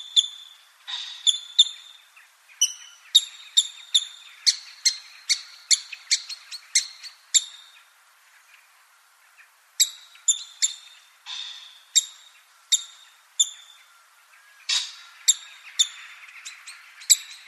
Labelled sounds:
Water Rail (Rallus aquaticus)
- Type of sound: call